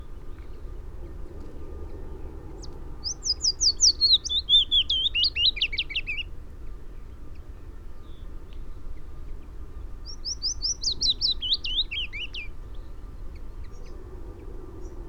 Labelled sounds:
Willow Warbler (Phylloscopus trochilus)
- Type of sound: call
- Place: Ryedale District (near West Lutton), North Yorkshire, England, United Kingdom
- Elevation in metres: 100
- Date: 2010-08-05 07:30